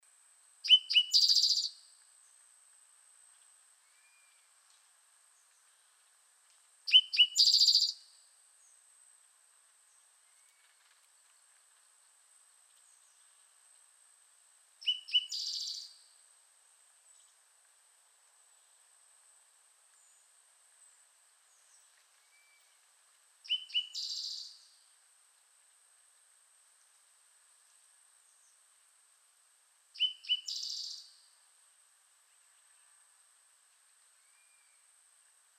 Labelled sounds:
Spotted Towhee (Pipilo maculatus)
- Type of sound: song
- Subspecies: griseipygius
- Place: Mesa El Campanero, Yécora, Sonora, Mexico
- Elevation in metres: 2100
- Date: 2018-07-30 11:44
- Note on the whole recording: singing from 7m up in a pine; different from any recorded earlier; subspecies here less than certain, choice based on ranges in HBW; apparently somewhat clinal with montanus from not much farther north